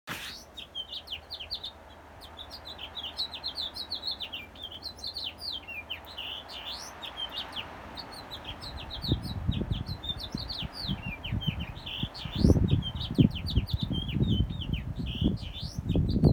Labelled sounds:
House Finch (Haemorhous mexicanus)
- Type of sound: call, song
- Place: Lyons, Boulder County, Colorado, United States
- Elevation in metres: 1700
- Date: 2020-04-10 13:17